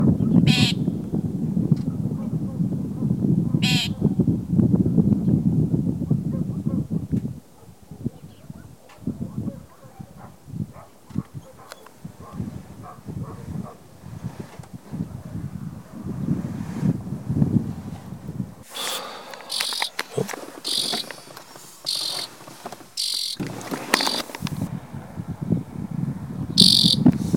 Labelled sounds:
Great Grey Shrike (Lanius excubitor)
- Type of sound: call
- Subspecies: koenigi
- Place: Maxorata (near Puerto del Rosario), Las Palmas, Canarias, Spain
- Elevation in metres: 160
- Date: 2019-03-14 19:00
- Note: Two different types of calls from a bird perched on a wire